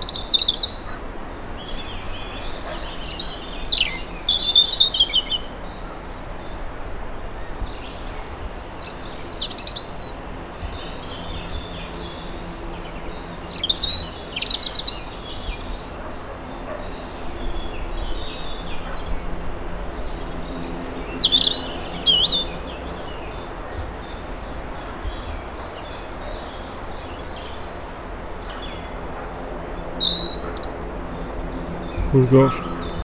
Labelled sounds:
European Robin (Erithacus rubecula)
- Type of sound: song